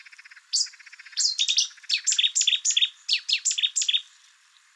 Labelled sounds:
Cetti's Warbler (Cettia cetti)
- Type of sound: song
- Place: Camargue Natural Regional Park (near Arles), Bouches-du-Rhône, Provence-Alpes-Côte d'Azur, France
- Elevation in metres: 0
- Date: 2019-09-14 14:00